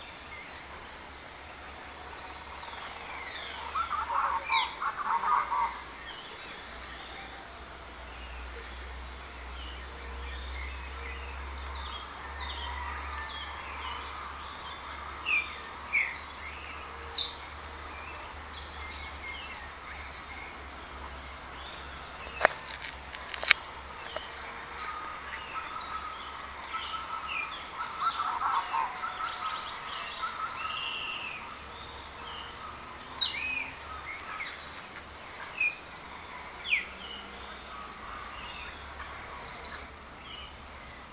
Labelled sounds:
Tropical Kingbird (Tyrannus melancholicus)
- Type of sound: song